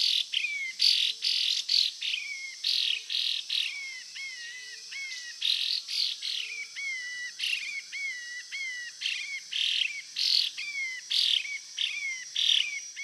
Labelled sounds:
Ferruginous Babbler (Pellorneum bicolor)
- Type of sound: call
- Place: Yong trail. Taman Negara, Pahang, Malaysia
- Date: 2014-06-02 16:00